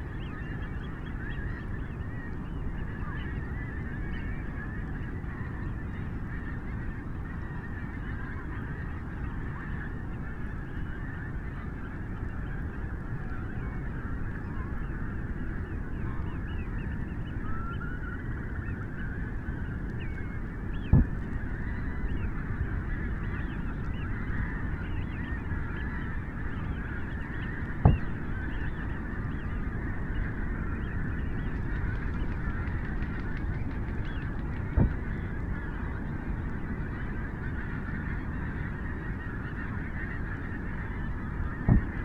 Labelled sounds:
Pink-footed Goose (Anser brachyrhynchus)